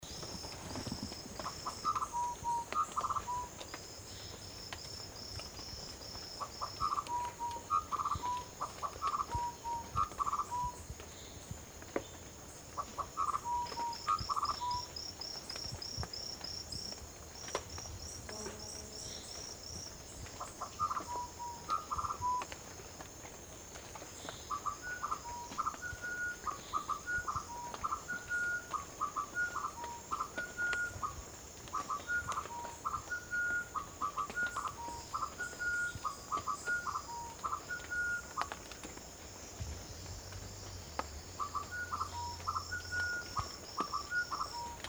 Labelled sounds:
Song Wren (Cyphorhinus phaeocephalus)
- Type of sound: song
- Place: 20km NNE Pedro Vicente Maldonado, Imbabura, Ecuador
- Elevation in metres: 500
- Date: 1997-07-14 07:00
- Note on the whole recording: New song type from same individual as last cut after playback of last cut. Near ground in understory